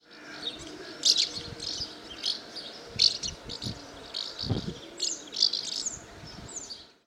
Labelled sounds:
Common House Martin (Delichon urbicum)
- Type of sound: flight call
- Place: Barjac, Gard, Occitanie, France
- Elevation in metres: 170
- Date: 2020-05-24 07:30